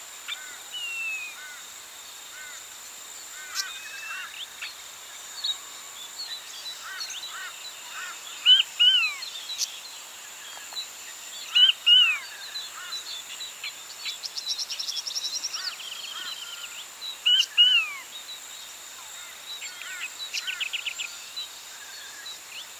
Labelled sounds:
King Quail (Synoicus chinensis)
- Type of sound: call
- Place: Lake Samsonvale, Australia
- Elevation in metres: 40
- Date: 2019-12-14 05:30